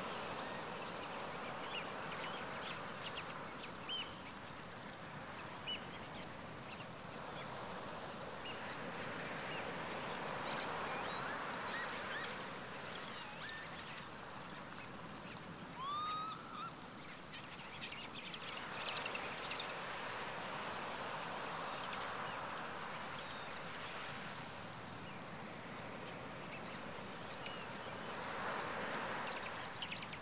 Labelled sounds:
Northern Lapwing (Vanellus vanellus)
- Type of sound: nocturnal flight call